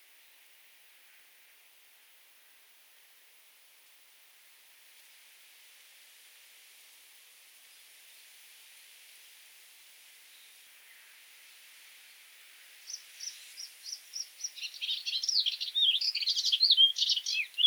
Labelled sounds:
Melodious Warbler (Hippolais polyglotta)
- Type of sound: song